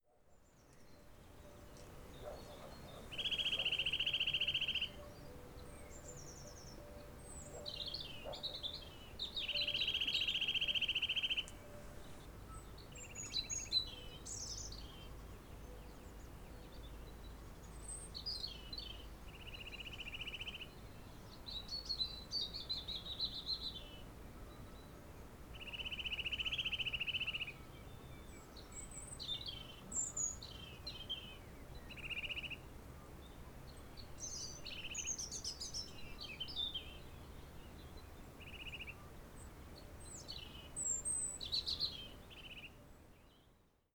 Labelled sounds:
Eurasian Nuthatch (Sitta europaea)
- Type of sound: song
- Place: Ioannina (near Mikro Papigko), Epirus, Ipiros Ditiki Makedonia, Greece
- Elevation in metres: 1000
- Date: 2019-04-03 16:30